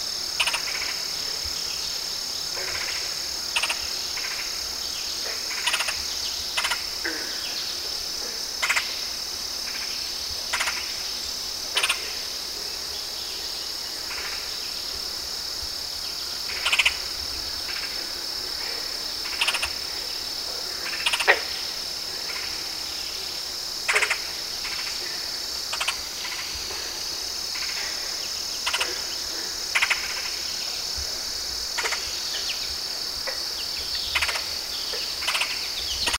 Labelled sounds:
Red-headed Woodpecker (Melanerpes erythrocephalus)